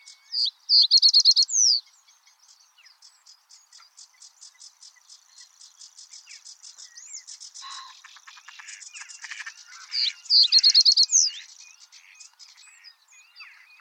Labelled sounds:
Common Reed Bunting (Emberiza schoeniclus)
- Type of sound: song